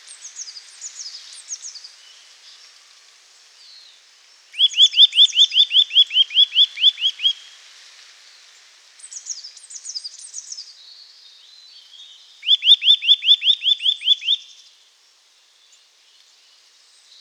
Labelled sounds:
Eurasian Nuthatch (Sitta europaea)
- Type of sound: song